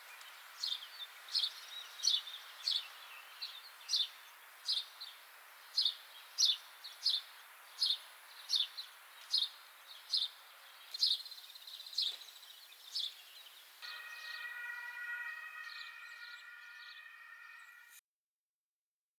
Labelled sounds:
Alpine Swift (Tachymarptis melba)
- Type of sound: flight call